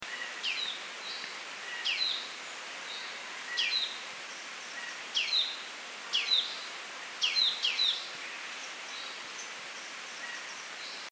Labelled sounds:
Rufous-winged Sunbird (Cinnyris rufipennis)